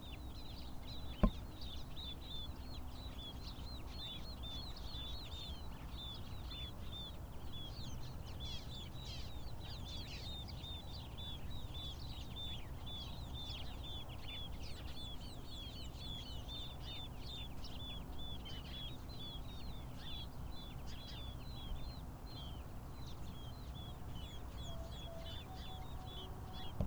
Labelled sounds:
Scaly-breasted Munia (Lonchura punctulata)
- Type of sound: call